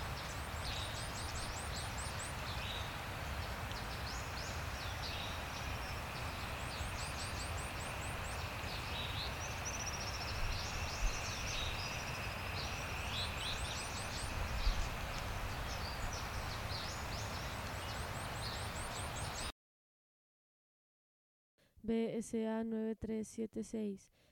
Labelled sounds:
Fawn-breasted Tanager (Pipraeidea melanonota)